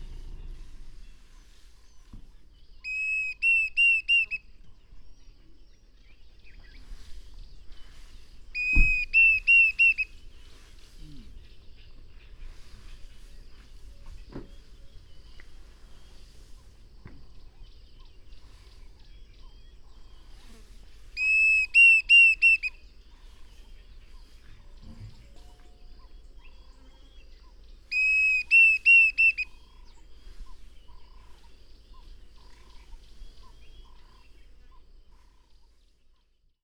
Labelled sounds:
Diederik Cuckoo (Chrysococcyx caprius)
- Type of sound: song